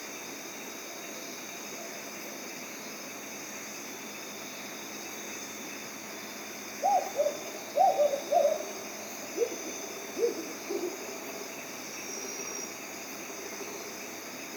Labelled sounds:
African Wood Owl (Strix woodfordii)